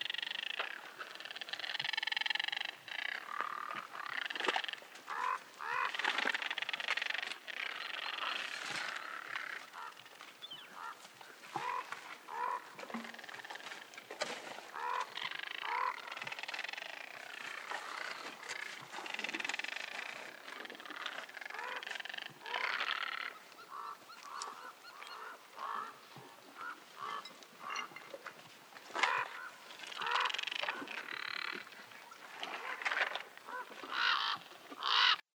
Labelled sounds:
Crested Caracara (Caracara plancus)
- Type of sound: call